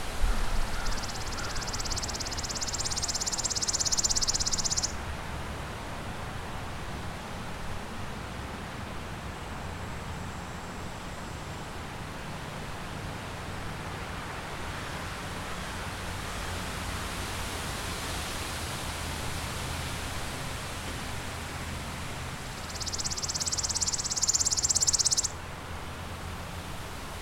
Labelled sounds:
Chipping Sparrow (Spizella passerina)
- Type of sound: song
- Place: Adirondack Mountains (near Wilmington), Essex County, New York, United States
- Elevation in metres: 300
- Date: 2021-06-30 08:00